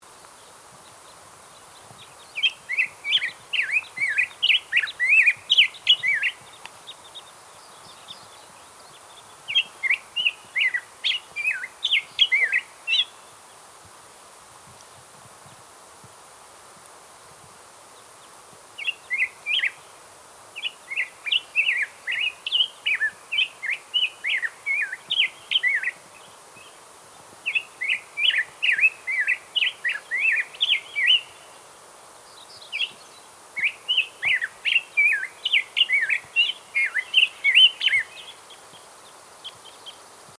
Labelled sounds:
Black-headed Grosbeak (Pheucticus melanocephalus)
- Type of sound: song
- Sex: male
- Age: adult
- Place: BIg Creek area, Lander County, Nevada, United States
- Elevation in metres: 2100
- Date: 2023-06-20 10:00
- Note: About 10m away in Pinyon-juniper forest